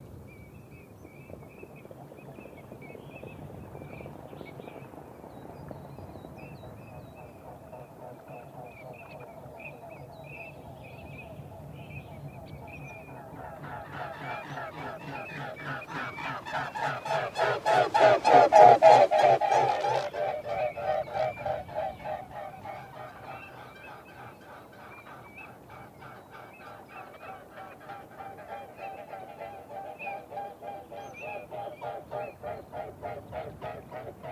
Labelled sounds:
Mute Swan (Cygnus olor)
- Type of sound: flight call
- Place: Northumberland, England, United Kingdom
- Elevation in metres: 190
- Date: 2008-02-17 07:30
- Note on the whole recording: wing sounds in flight